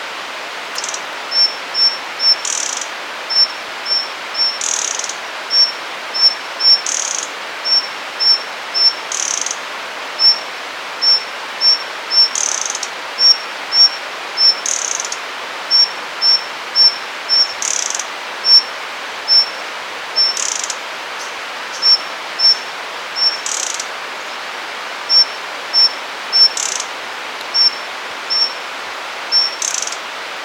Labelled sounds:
Pygmy Flycatcher (Ficedula hodgsoni)
- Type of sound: call
- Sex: male
- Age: adult
- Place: Cameron Highlands (near Tanah Rata), Pahang, Malaysia
- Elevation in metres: 1500
- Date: 1983-01-17 17:30
- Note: In middle storey of montane forest near Robinson Falls